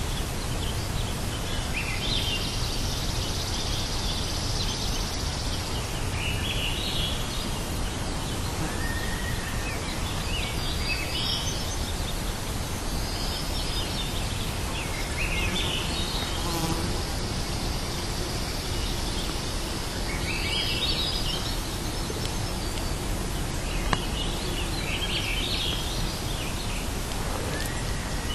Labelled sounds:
Swainson's Thrush (Catharus ustulatus)